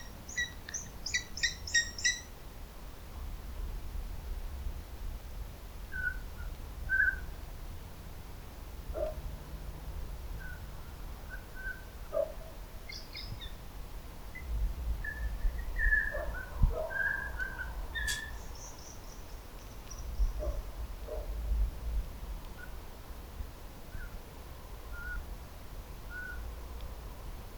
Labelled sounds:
Eurasian Pygmy Owl (Glaucidium passerinum)
- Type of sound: alarm call
- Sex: female
- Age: adult
- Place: Visteby, Uppsala, Uppsala län, Sweden
- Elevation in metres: 30
- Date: 2022-10-02 18:45
- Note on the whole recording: One can hear the male in the end of the recording